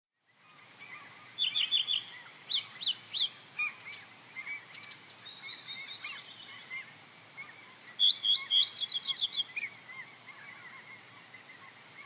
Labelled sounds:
Common Redstart (Phoenicurus phoenicurus)
- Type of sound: song
- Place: Hållen, Hållnäs, Uppland, Sweden
- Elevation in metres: 10
- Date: 2013-05-10 08:00